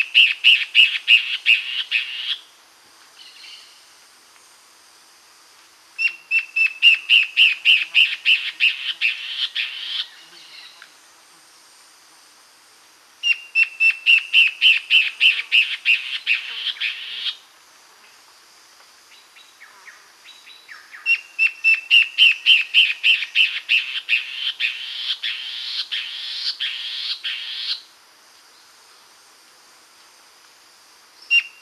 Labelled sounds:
Yellow-breasted Warbling Antbird (Hypocnemis subflava)